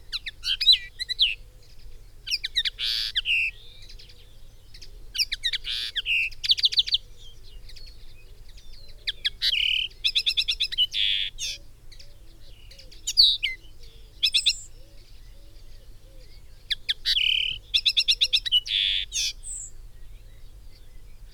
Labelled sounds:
Common Linnet (Linaria cannabina)